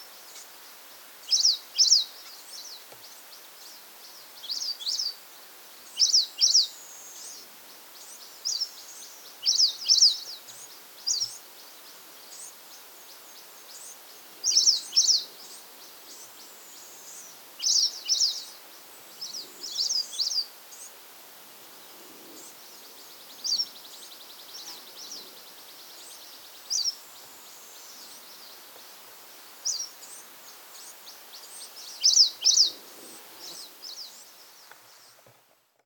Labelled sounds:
Hume's Leaf Warbler (Phylloscopus humei)
- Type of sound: call